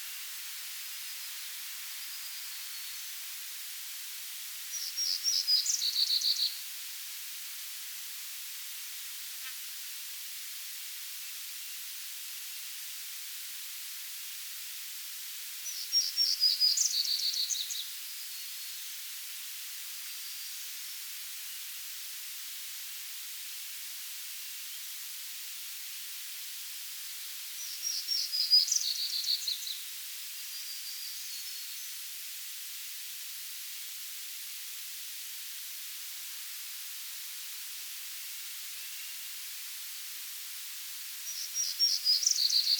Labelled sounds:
Townsend's Warbler (Setophaga townsendi)
- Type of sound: song